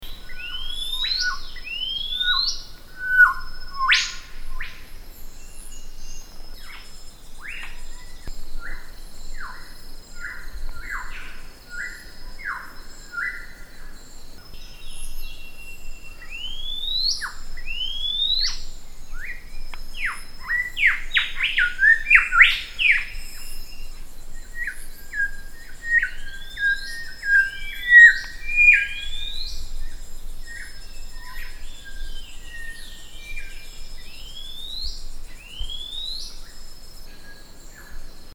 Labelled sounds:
Steel-blue Flycatcher (Myiagra ferrocyanea)
- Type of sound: song
- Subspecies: ferrocyanea
- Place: c2km SW of Tiratonga, Isabel Province, Solomon Islands
- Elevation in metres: 650
- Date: 2015-09-24 06:21